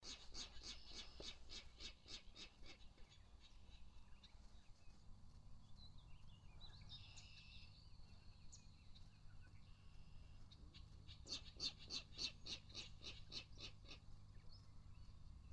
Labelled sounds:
Virginia Rail (Rallus limicola)
- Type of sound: call
- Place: Harmony (near Panama), Chautauqua County, New York, United States
- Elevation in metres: 440
- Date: 2019-05-15 08:30
- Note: Intervals shortened, High Pass Filter used